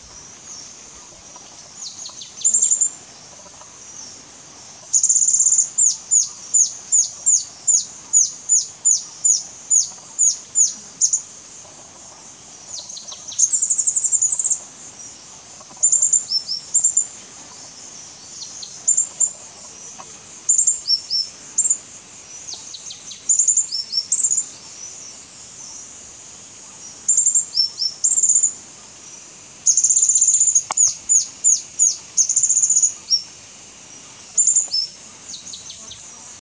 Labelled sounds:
Black-throated Sunbird (Aethopyga saturata)
- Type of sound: song